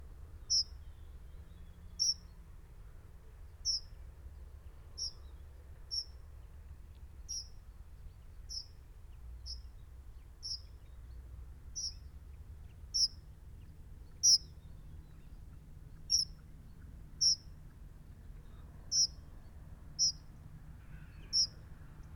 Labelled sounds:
Dunnock (Prunella modularis)
- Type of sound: call, wing beats
- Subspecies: occidentalis
- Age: adult
- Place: Ryedale Ditrict, (near Helperthorpe), North Yorkshire, England, United Kingdom
- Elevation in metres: 80
- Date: 2019-10-19 07:36
- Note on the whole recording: Dunnock call ... parabolic ... not filtered ... background noise